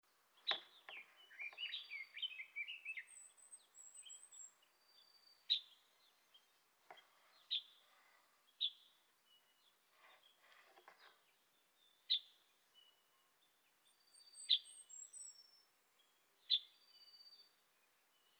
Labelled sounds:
Chestnut-crowned Warbler (Phylloscopus castaniceps)
- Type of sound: song
- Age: adult
- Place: 天目山, Hangzhou, Zhejiang, China
- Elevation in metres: 1100
- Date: 2023-05-02 07:31